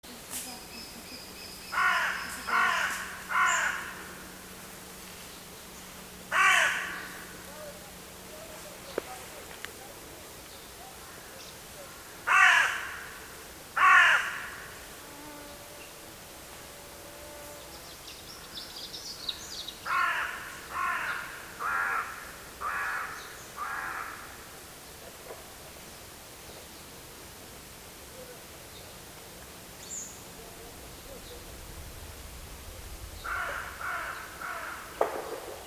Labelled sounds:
Hooded Crow (Corvus cornix)
- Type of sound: call
- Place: Dolgaja rechka, Russian Federation
- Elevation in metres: 60
- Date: 2014-08-16 09:30